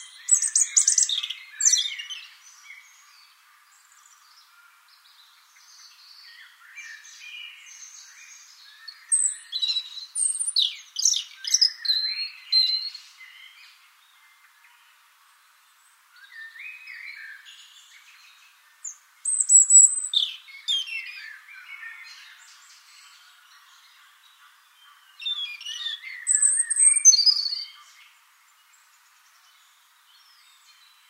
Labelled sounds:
European Robin (Erithacus rubecula)
- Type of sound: song